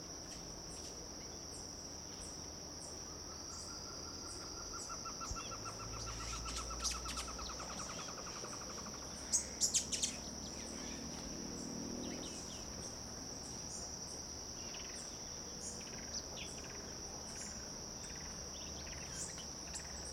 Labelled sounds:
Great Antshrike (Taraba major)
- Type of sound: song
- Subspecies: transandeanus
- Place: Pichincha: Mindo 1275 m, Ecuador
- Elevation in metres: 1300
- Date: 2023-10-13 16:30